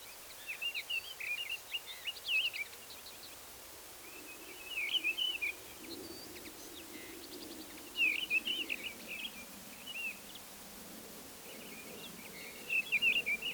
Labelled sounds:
Mistle Thrush (Turdus viscivorus)